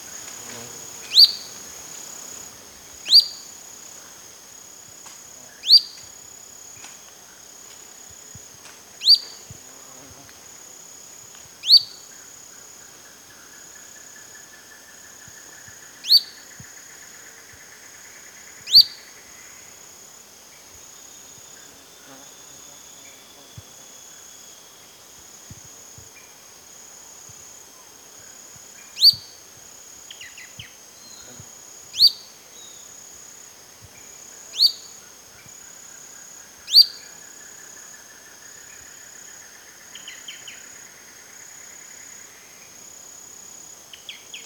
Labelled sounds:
Yellow-olive Flatbill (Tolmomyias sulphurescens)
- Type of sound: call
- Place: Villa Hayes, Villa Hayes, Presidente Hayes, Paraguay
- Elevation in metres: 100
- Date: 2014-09-22 17:30